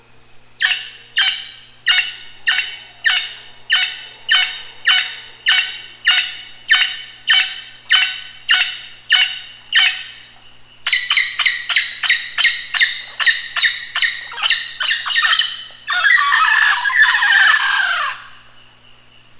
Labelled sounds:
Southern Mealy Amazon (Amazona farinosa)
- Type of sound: Calls, song?
- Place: Cerro Pirre, Darien, Panama
- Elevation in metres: 1550
- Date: 2000-12-28
- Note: Score for initial calls